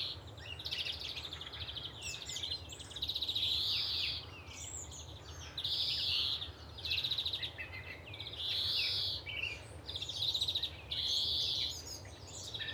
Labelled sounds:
European Greenfinch (Chloris chloris)